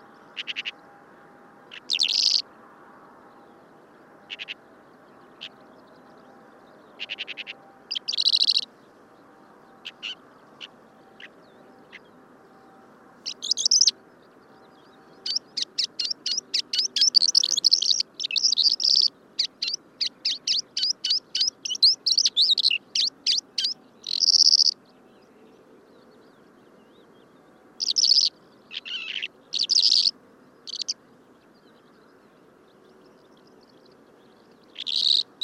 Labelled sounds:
Calandra Lark (Melanocorypha calandra)
- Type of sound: song